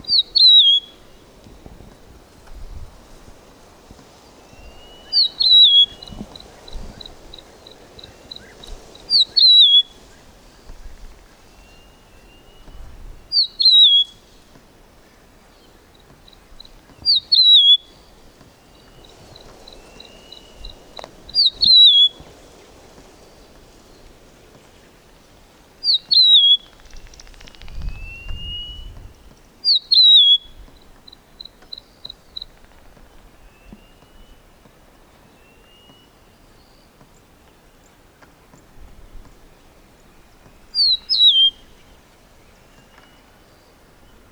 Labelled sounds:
Rufous-naped Lark (Mirafra africana)
- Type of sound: call